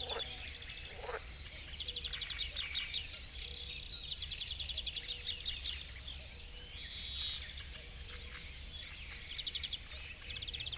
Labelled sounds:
Marsh Frog (Pelophylax ridibundus)
- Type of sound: advertisement call